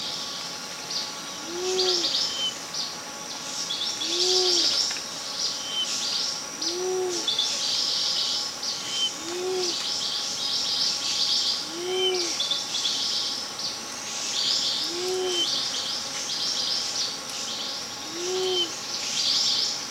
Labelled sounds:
Grey-headed Dove (Leptotila plumbeiceps)
- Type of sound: song
- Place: Uxpanapa road, Vera Cruz, Mexico
- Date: 2001-03-18 10:00
- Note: ID certainty 100%. (Archiv. tape 124 side A track 42 seq. B)